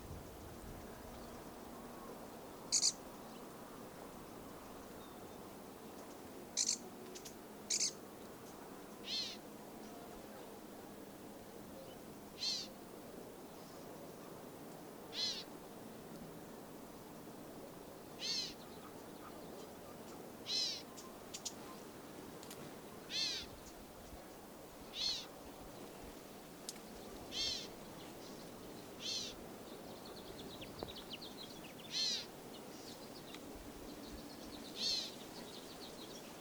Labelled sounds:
Black-capped Gnatcatcher (Polioptila nigriceps)
- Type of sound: call
- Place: Sonora, Mexico
- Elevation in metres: 550
- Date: 2013-12-13 08:30
- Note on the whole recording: Making unusual chip notes and then typical call